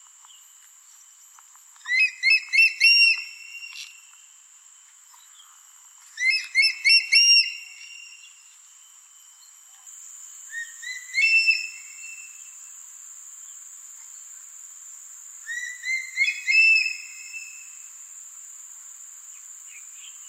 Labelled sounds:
Changeable Hawk-Eagle (Nisaetus cirrhatus)
- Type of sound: call